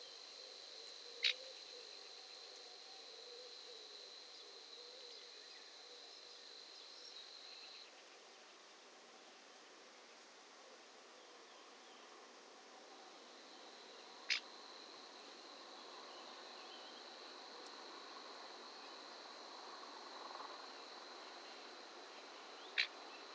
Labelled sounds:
Eurasian Reed Warbler (Acrocephalus scirpaceus)
- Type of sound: "trett" call, call, flight call
- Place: Gif-sur-Yvette, Essonne, Île-de-France, France
- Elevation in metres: 70
- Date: 2020-06-26 21:30